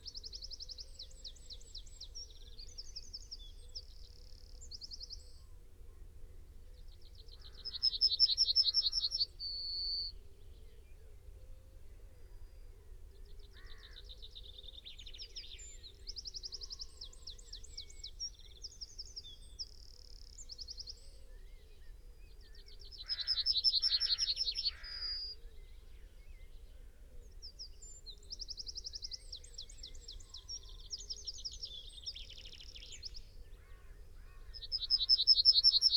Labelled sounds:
Yellowhammer (Emberiza citrinella)
- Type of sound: song